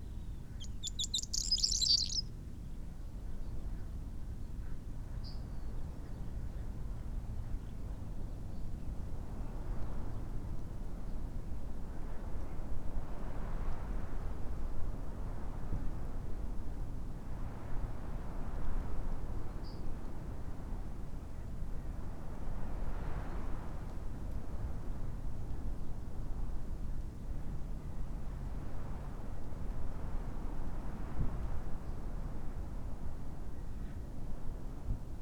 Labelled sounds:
Corn Bunting (Emberiza calandra)